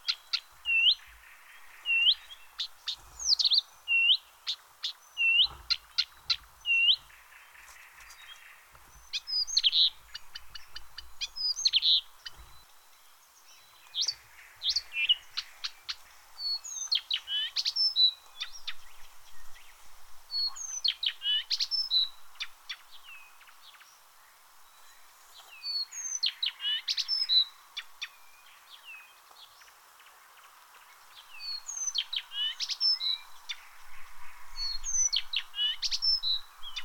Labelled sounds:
Blyth's Reed Warbler (Acrocephalus dumetorum)